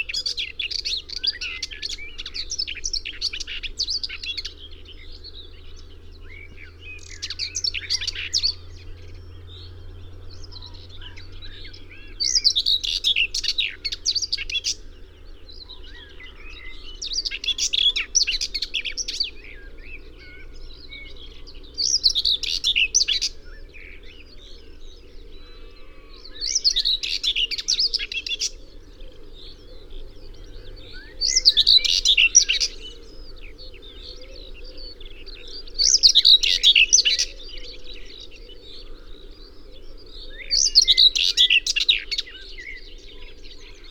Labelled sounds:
Common Whitethroat (Curruca communis)